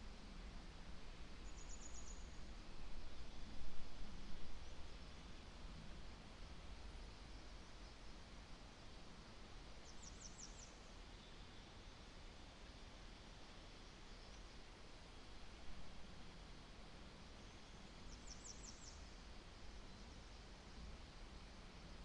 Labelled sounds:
Grey Wagtail (Motacilla cinerea)
- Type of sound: song